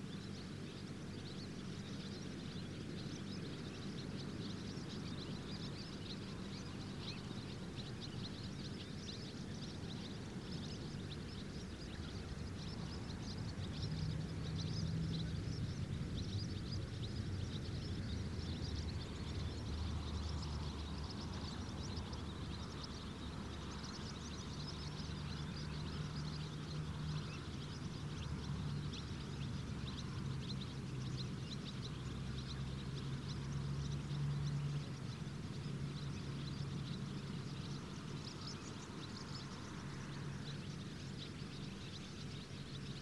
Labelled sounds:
Barn Swallow (Hirundo rustica)
- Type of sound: call